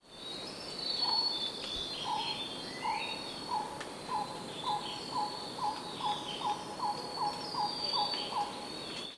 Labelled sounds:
Javan Owlet (Glaucidium castanopterum)
- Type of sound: call
- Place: Gede Pangrango National Park, West Java Province, Java, Indonesia
- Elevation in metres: 1700
- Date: 2015-03-01 06:30
- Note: Same bird as in XC215391